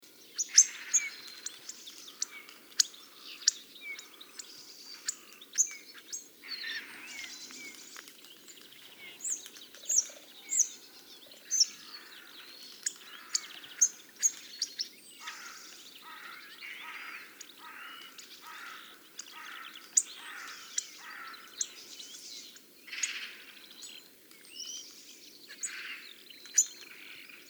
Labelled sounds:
Hawfinch (Coccothraustes coccothraustes)
- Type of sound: song
- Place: Helgøya, Ringsaker, Hedmark, Norway
- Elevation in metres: 280
- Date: 2022-03-15 08:17